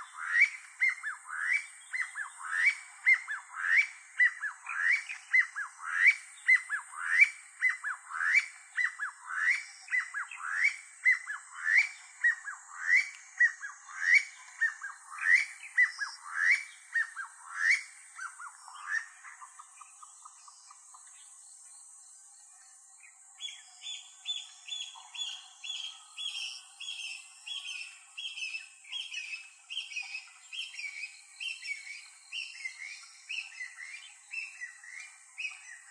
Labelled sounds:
Chinese Bamboo Partridge (Bambusicola thoracicus)
- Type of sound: song